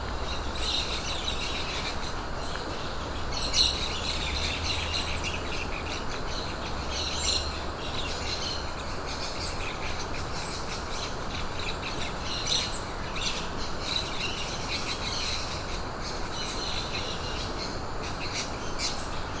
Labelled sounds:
Cobalt-winged Parakeet (Brotogeris cyanoptera)
- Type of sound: call, song
- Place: Bosques de Bavaria, Villavicencio, Meta, Colombia
- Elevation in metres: 650
- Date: 2018-05-09 16:30